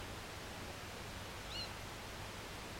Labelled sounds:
Tawny Owl (Strix aluco)
- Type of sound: flight call
- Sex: female
- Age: adult
- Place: Great Britain (near Hemel Hempstead), Hertfordshire, England, United Kingdom
- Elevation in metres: 100
- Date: 2022-03-14 23:00